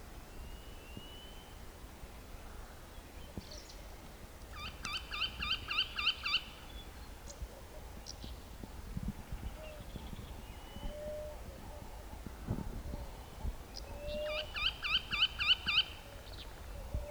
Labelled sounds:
Red-throated Wryneck (Jynx ruficollis)
- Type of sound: call